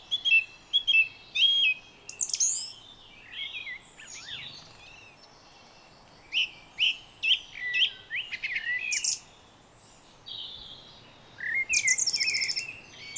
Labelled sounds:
Song Thrush (Turdus philomelos)
- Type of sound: song